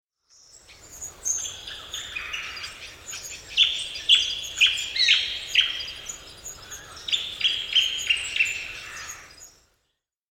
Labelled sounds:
Yellow-faced Honeyeater (Caligavis chrysops)
- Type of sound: song
- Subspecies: chrysops
- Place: Royal National Park, New South Wales, Australia
- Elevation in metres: 100
- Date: 2013-04-09 08:30